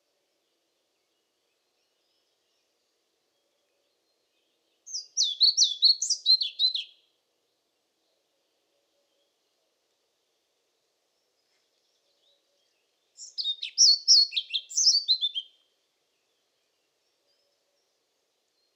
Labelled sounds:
European Pied Flycatcher (Ficedula hypoleuca)
- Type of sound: song